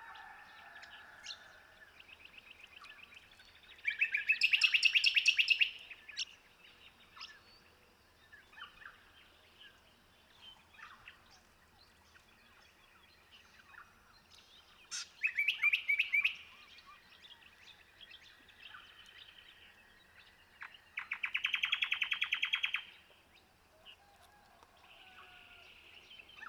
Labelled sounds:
New Caledonian Thicketbird (Cincloramphus mariae)
- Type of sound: call